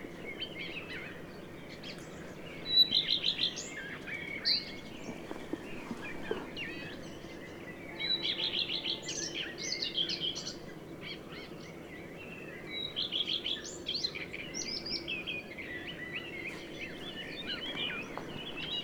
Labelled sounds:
Common Redstart (Phoenicurus phoenicurus)
- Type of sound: song